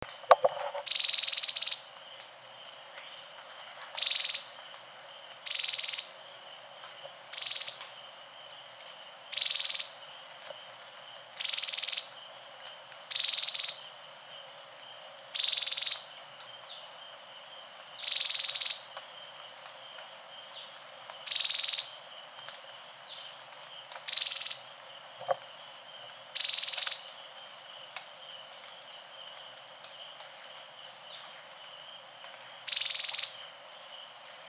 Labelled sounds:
Scalloped Antbird (Myrmoderus ruficauda)
- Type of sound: call
- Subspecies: soror
- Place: PE-035 (near Itapissuma), Itapissuma, Pernambuco, Brazil
- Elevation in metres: 10
- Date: 2020-10-17 14:30